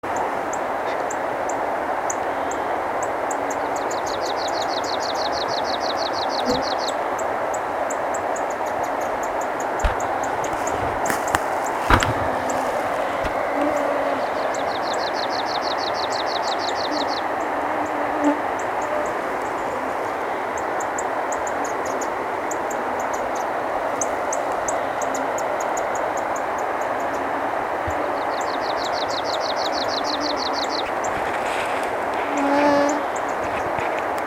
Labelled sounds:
Little Bunting (Emberiza pusilla)
- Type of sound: alarm call
- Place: Momskiy Natsional'nyy Ulus, Sakha Republic, Russian Federation
- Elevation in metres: 1200
- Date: 2021-06-27 08:00